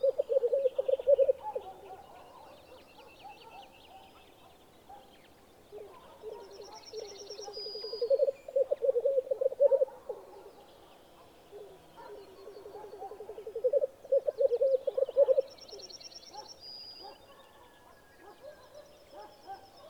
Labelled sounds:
Black Grouse (Lyrurus tetrix)
- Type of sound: song